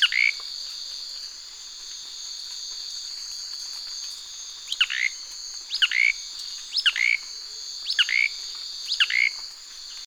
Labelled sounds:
Blue-crowned Manakin (Lepidothrix coronata)
- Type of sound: song